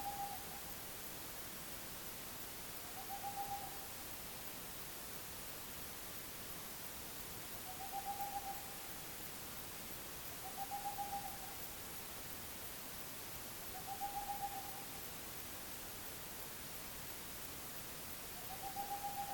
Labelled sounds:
Boreal Owl (Aegolius funereus)